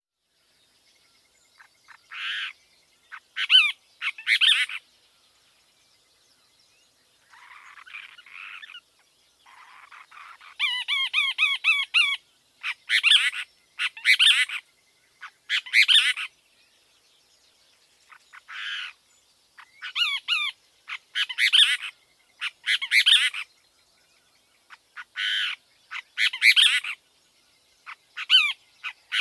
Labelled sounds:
Cassin's Kingbird (Tyrannus vociferans)
- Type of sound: dawn song
- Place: Proctor Valley Rd, San Diego County, California, United States
- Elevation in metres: 170
- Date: 2023-05-29 05:15
- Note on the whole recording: singing at dawn